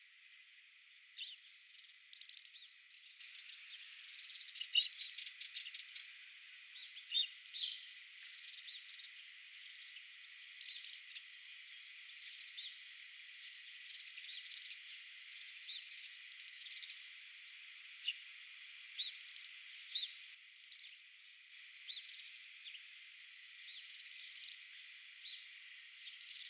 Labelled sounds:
European Serin (Serinus serinus)
- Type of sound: call
- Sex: female
- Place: Isola del Giglio (near Giglio Porto), Provincia di Grosseto, Toscana, Italy
- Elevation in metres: 30
- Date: 2012-05-15 10:30